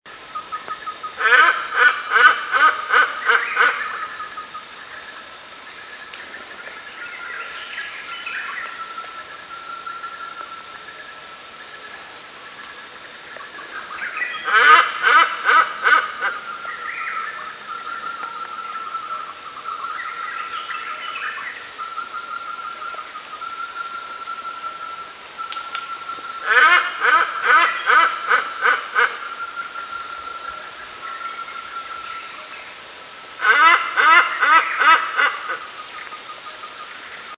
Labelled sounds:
Black-and-white-casqued Hornbill (Bycanistes subcylindricus)
- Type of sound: song
- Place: Kibale Forest National Park, Bunyoro, Uganda
- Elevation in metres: 1300
- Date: 2012-08-30 13:30